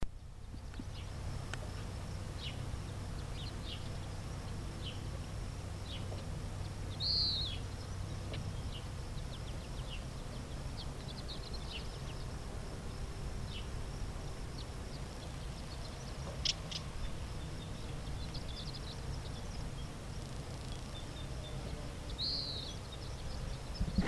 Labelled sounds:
Western Wood Pewee (Contopus sordidulus)
- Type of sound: song
- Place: Berger and Hay Lake Rds, Glacier County, Montana, United States
- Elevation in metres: 1300
- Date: 2015-06-04 09:38